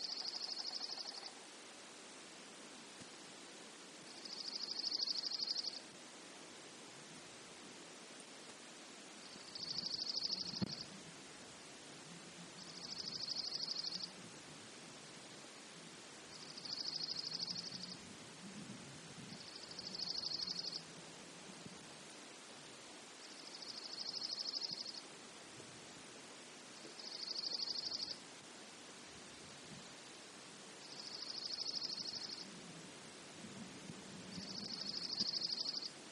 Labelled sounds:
Dark-eyed Junco (Junco hyemalis)
- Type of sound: song